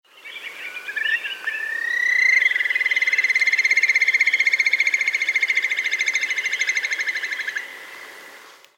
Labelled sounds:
Eurasian Whimbrel (Numenius phaeopus)
- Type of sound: song
- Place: Kvelia, Lierne, Trøndelag, Norway
- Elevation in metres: 320
- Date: 2020-06-21 23:25